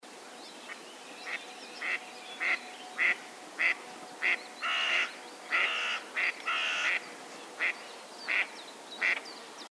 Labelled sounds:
Mallard (Anas platyrhynchos)
- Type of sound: flight call
- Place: Ammersee-Ammer River mouth trails, Oberbayern, Bayern, Germany
- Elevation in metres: 550
- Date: 2018-04-10 10:30